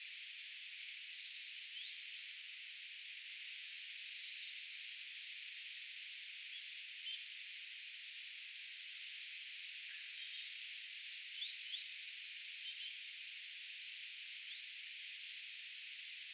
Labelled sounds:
Eurasian Blue Tit (Cyanistes caeruleus)